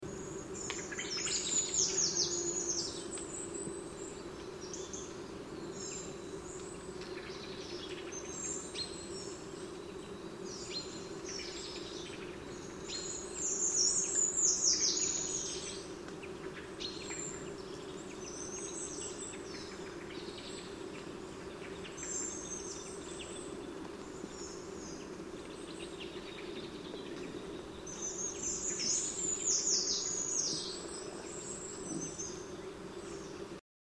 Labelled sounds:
Short-toed Treecreeper (Certhia brachydactyla)
- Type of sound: song
- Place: Brénod, Ain, Auvergne-Rhône-Alpes, France
- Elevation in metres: 1000
- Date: 2018-10-13 09:00